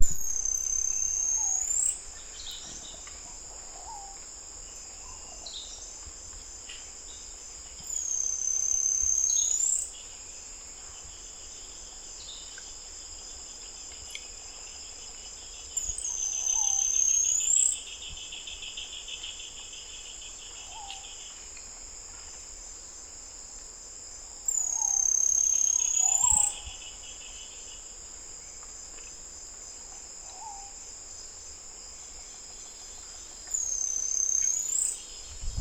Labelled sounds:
Golden-crowned Spadebill (Platyrinchus coronatus)
- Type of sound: song
- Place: Caracaraí, Roraima, Brazil
- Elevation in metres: 100
- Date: 2016-01-20 09:00